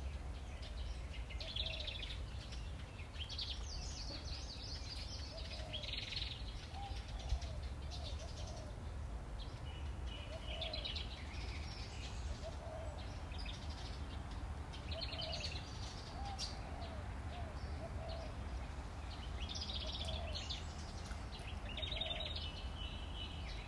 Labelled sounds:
Radde's Warbler (Phylloscopus schwarzi)
- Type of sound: subsong